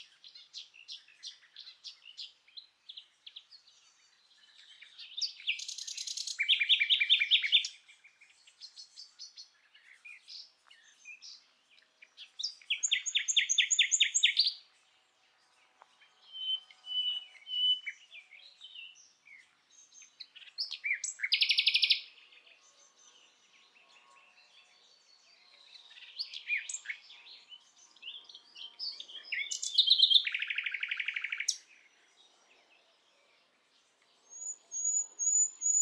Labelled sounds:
Common Nightingale (Luscinia megarhynchos)
- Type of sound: song